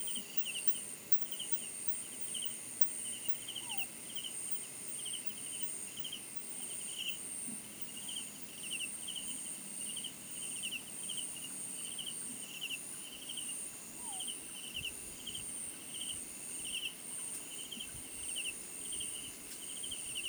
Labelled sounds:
Collared Scops Owl (Otus lettia)
- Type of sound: song